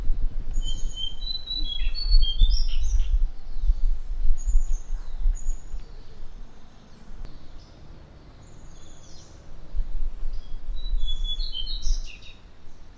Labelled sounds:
Lesser Shortwing (Brachypteryx leucophris)
- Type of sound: song
- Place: Phu Hin Rong Kla National Park, Thailand
- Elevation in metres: 1200
- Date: 2014-11-22 08:00